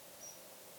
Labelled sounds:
Tree Pipit (Anthus trivialis)
- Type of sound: flight call
- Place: Amersfoort, Amersfoort, Utrecht, Netherlands
- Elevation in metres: 30
- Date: 2019-08-25 05:32